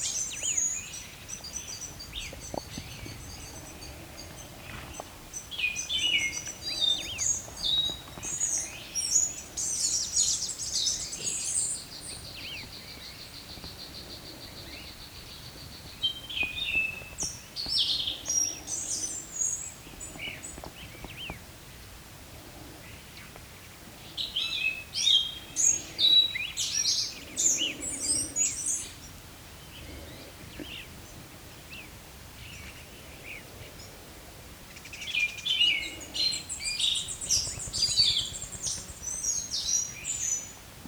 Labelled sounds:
Andean Slaty Thrush (Turdus nigriceps)
- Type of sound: song